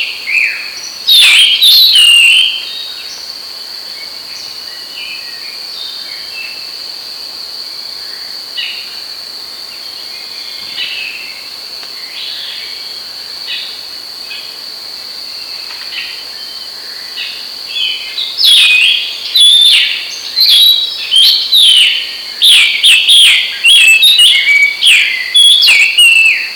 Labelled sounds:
Spot-throat (Modulatrix stictigula)
- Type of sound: song